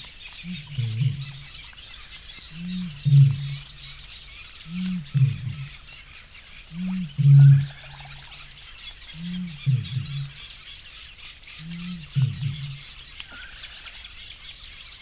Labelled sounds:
Eurasian Bittern (Botaurus stellaris)
- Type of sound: song